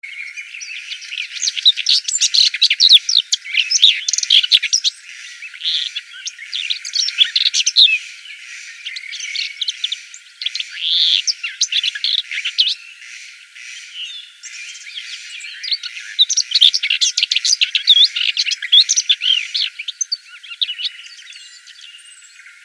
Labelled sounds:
Common Whitethroat (Curruca communis)
- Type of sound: song
- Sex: male
- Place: Cheboksary, gorod Cheboksary, Республика Чувашская - Чувашия, Russian Federation
- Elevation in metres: 190
- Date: 2014-05-26 19:30